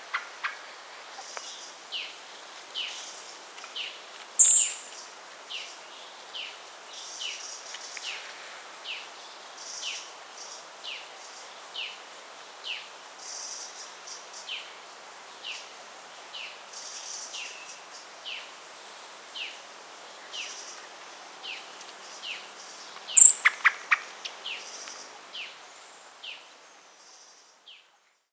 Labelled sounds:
Eyebrowed Thrush (Turdus obscurus)
- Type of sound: call